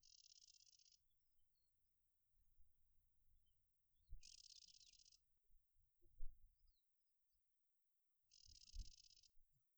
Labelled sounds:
Spectacled Warbler (Curruca conspicillata)
- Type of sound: call
- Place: Saintes-Maries-de-la-Mer, Bouches-du-Rhône, Provence-Alpes-Côte d'Azur, France
- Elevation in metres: 0
- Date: 2023-06-03 9:00